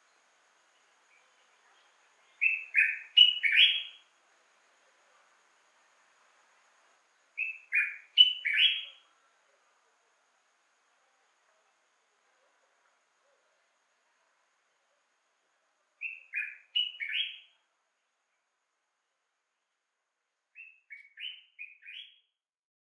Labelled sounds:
Common Bulbul (Pycnonotus barbatus)
- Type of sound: song